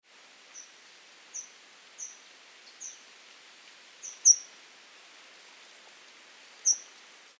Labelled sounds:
Anchieta's Sunbird (Anthreptes anchietae)
- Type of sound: call
- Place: Kasanka National Park, Zambia
- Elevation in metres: 1200
- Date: 2020-03-12